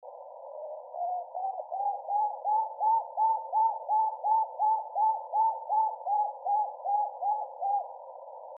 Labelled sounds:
Tody Motmot (Hylomanes momotula)
- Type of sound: call
- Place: Cerro Chucanti, Darien Province, Panama
- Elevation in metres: 900
- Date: 2005-06-16
- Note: song given from perch 1m above ground